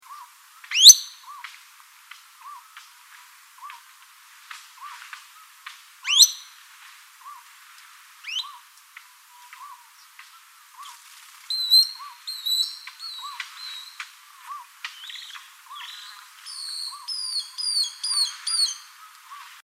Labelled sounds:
Long-tailed Broadbill (Psarisomus dalhousiae)
- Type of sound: song
- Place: Tam Dao, Vietnam